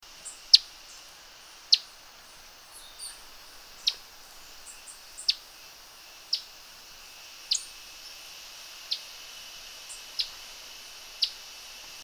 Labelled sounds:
Kentucky Warbler (Geothlypis formosa)
- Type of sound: call
- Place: Estación Biológica Las Cruces, San Vito de Coto Brus, Puntarenas, Costa Rica
- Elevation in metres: 1300
- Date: 2011-02-08 09:00